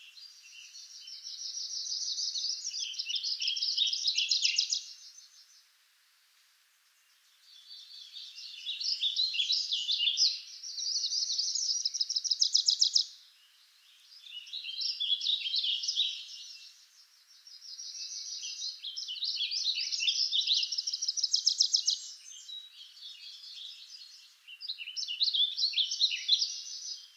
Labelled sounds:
Wilson's Warbler (Cardellina pusilla)
- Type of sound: song